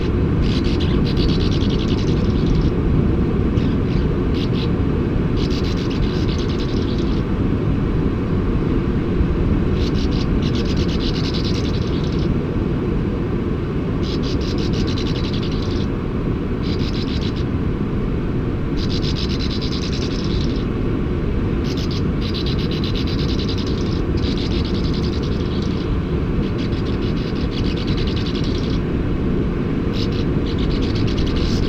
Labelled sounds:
Sand Martin (Riparia riparia)